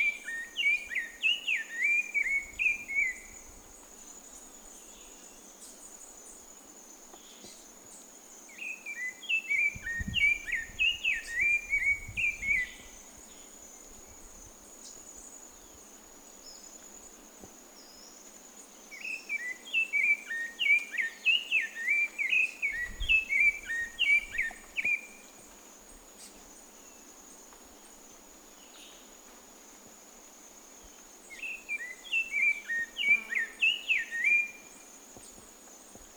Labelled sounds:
Rufous-bellied Thrush (Turdus rufiventris)
- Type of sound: song